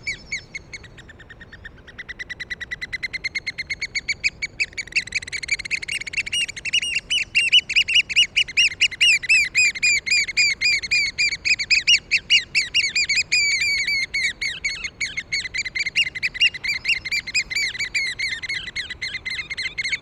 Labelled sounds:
Pied Oystercatcher (Haematopus longirostris)
- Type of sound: call